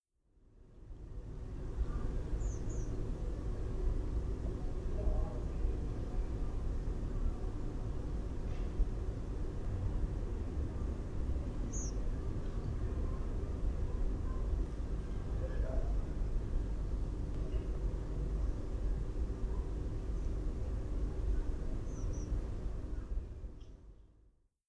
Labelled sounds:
Tree Pipit (Anthus trivialis)
- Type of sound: nocturnal flight call
- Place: El Prat de Llobregat (Barcelona), Catalunya, Spain
- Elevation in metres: 0
- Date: 2020-04-17 00:49